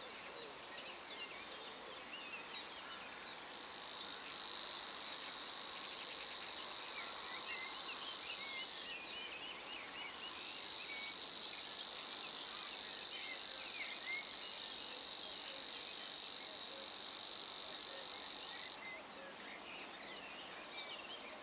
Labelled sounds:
Savi's Warbler (Locustella luscinioides)